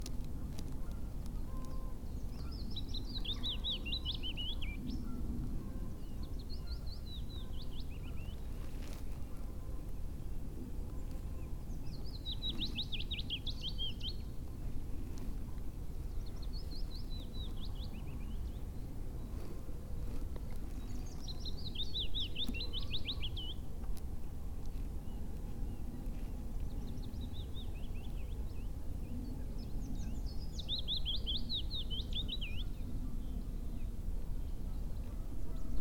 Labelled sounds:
Willow Warbler (Phylloscopus trochilus)
- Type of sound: song
- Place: Great Britain (near Carlton in Lindrick), Nottinghamshire, England, United Kingdom
- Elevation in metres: 60
- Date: 2020-04-11 09:00